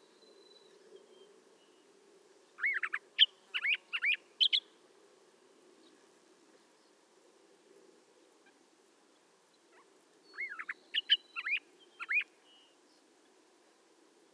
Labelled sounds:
Curve-billed Thrasher (Toxostoma curvirostre)
- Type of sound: song